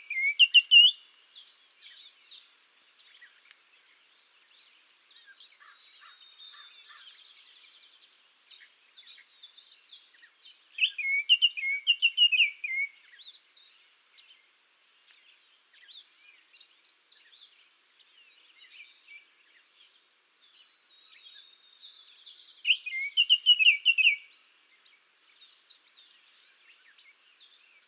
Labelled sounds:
Baltimore Oriole (Icterus galbula)
- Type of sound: song